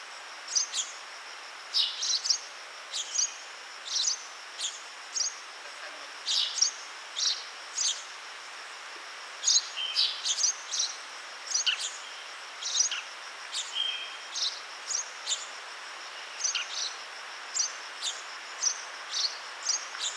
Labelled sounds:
Eurasian Tree Sparrow (Passer montanus)
- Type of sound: call